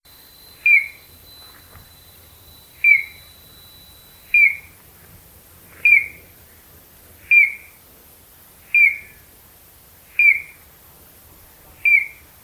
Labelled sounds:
Collared Crescentchest (Melanopareia torquata)
- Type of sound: call
- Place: Alto Araguaia, Mato Grosso, Brazil
- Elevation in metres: 650
- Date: 2013-08-24 10:30